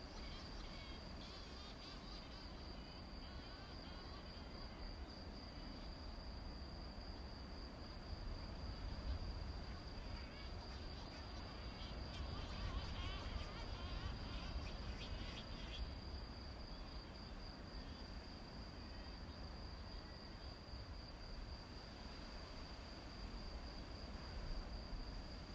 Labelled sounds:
Cory's Shearwater (Calonectris borealis)
- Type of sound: song